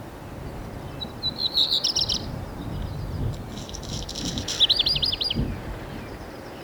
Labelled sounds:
Black Redstart (Phoenicurus ochruros)
- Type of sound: song
- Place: Massena (near Villeneuve-d'Ascq), Nord, Hauts-de-France, France
- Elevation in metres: 30
- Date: 2023-03-23 06:26
- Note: Normalized at -3 dB SNR (ISO/ITU) of -34.19 dB